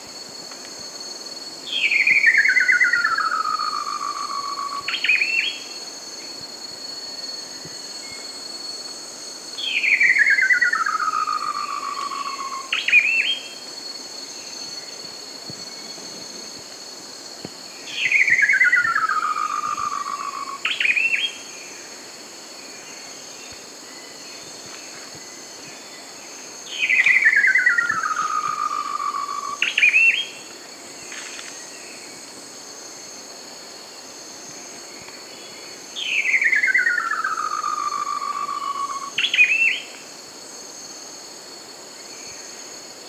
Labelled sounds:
White-browed Shama (Copsychus luzoniensis)
- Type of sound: song
- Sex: male
- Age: adult
- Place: Pagbilao Zigzag Road (near Pagbilao), Quezon, Calabarzon, Philippines
- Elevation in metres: 170
- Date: 1985-04-16 07:30
- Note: Primary forest edge with dense undergrowth, along stream. One ♂, close to ground, staring at recordist. Same bird as XC647340